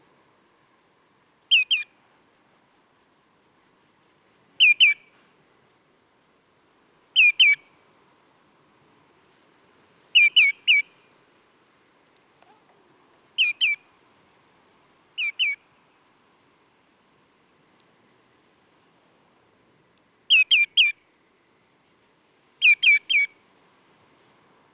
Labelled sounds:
Common Greenshank (Tringa nebularia)
- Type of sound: call
- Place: Hyllekrog, Denmark
- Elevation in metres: 0
- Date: 2010-08-17 19:54